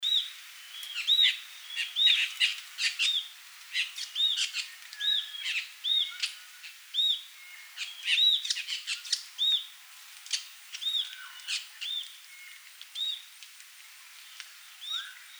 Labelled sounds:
Gizo White-eye (Zosterops luteirostris)
- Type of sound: call
- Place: Near Gizo, Ghizo, Western Province, New Georgia Group, Western Province, Solomon Islands
- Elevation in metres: 20
- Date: 2015-09-09 12:27